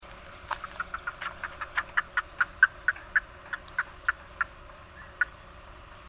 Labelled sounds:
Cinnamon Bittern (Ixobrychus cinnamomeus)
- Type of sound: call
- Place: Qigu District, Tainan City, Taiwan
- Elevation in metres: 0
- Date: 2006-04-23 09:00
- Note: Flight call